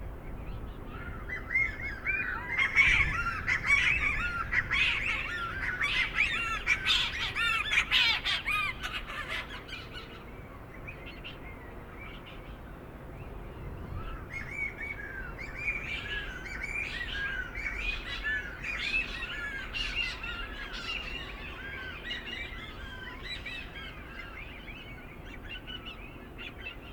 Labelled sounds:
Boyd's Shearwater (Puffinus boydi)